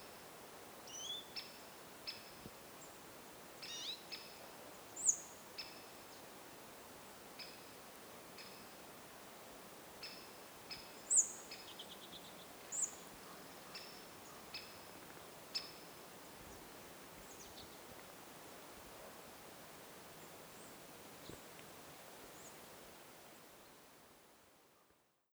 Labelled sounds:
Lesser Redpoll (Acanthis cabaret)